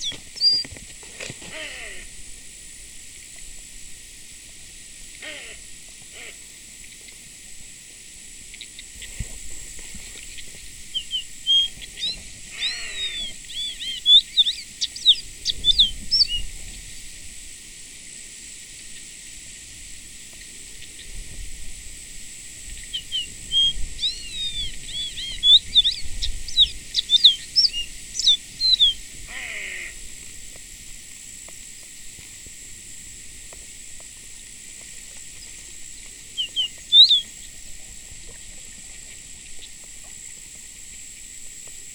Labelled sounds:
Ibera Seedeater (Sporophila digiacomoi)
- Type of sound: song